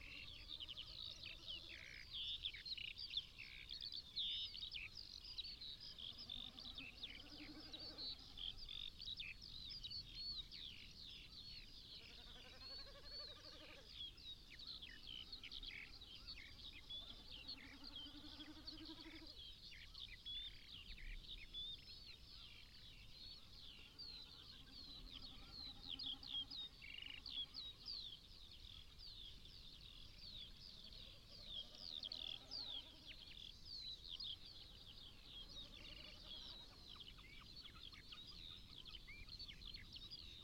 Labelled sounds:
Common Snipe (Gallinago gallinago)